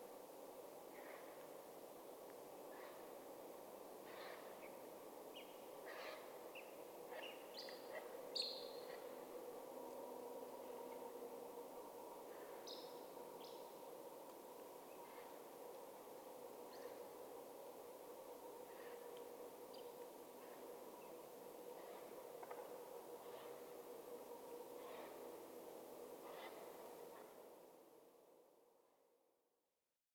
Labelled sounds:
Eurasian Woodcock (Scolopax rusticola)
- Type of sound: flight call